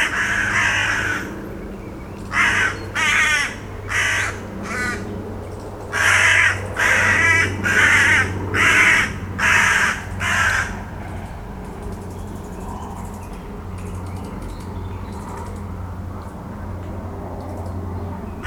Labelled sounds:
Hooded Crow (Corvus cornix)
- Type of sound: alarm call